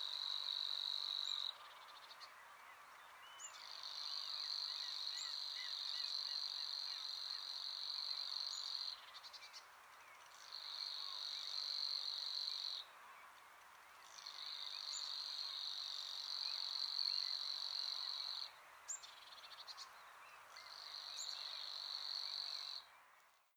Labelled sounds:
Savi's Warbler (Locustella luscinioides)
- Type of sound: song